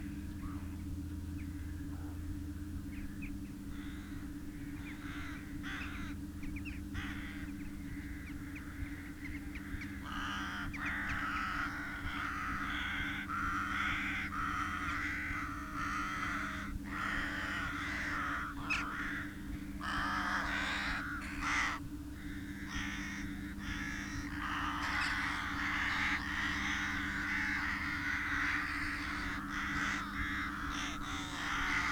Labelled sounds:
Rook (Corvus frugilegus)
- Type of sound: call, flight call
- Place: Ryedale District (near Helperthorpe), North Yorkshire, England, United Kingdom
- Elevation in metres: 100
- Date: 2016-12-04 08:25
- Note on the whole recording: Rook calls ... not filtered ... open lavalier mics clipped to sandwich box on field boundary ... time edited ... background noise